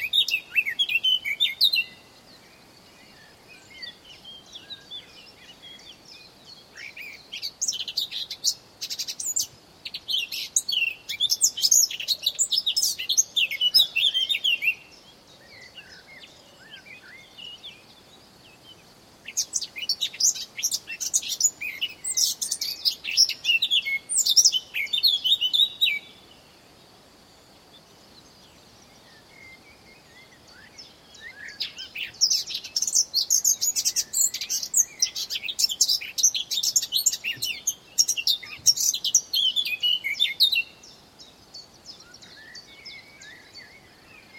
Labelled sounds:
Eurasian Blackcap (Sylvia atricapilla)
- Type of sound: song